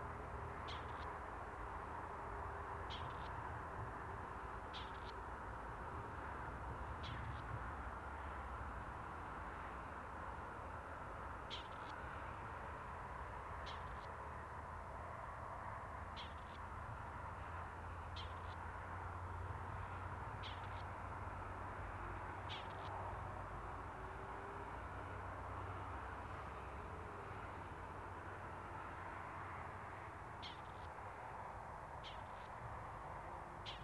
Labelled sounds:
Grey Partridge (Perdix perdix)
- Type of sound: song